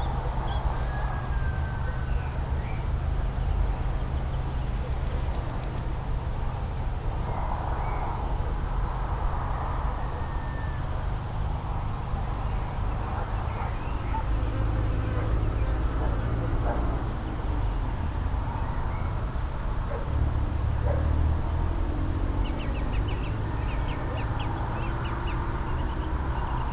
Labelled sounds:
Wood Warbler (Phylloscopus sibilatrix)
- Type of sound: call